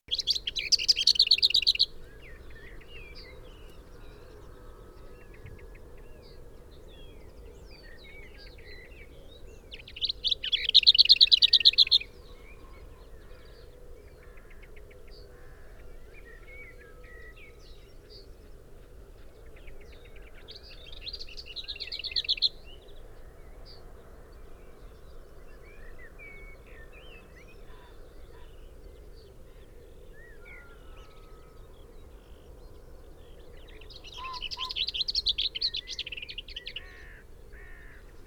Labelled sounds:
Lesser Whitethroat (Curruca curruca)
- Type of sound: song
- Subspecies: curruca
- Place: Ryedale District (near West Lutton), North Yorkshire, England, United Kingdom
- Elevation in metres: 100
- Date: 2018-04-27 07:13